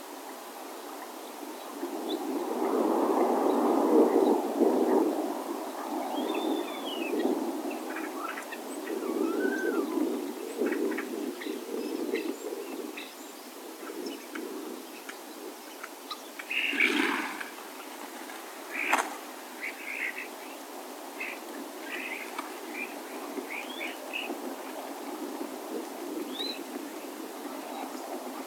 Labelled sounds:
Common Starling (Sturnus vulgaris)